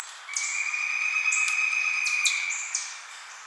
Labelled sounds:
Pileated Woodpecker (Dryocopus pileatus)
- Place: Hendrix Habitat - Fairview, Williamson County, Tennessee, United States
- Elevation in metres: 260
- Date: 2020-10-14 08:00